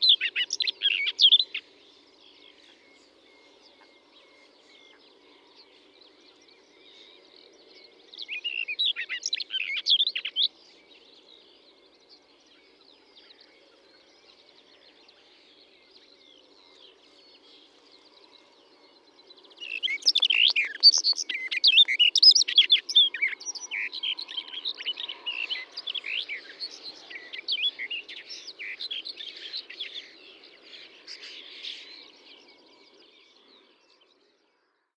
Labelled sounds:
Barred Warbler (Curruca nisoria)
- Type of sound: song